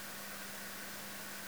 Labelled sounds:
Splendid Bush-cricket (Andreiniimon nuptialis)
- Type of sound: km östl. Koumanis ? calling song, female song
- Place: Ilia Peloponnes, Erimanthos-Tal, Greece
- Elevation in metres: 6
- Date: 1997-07-11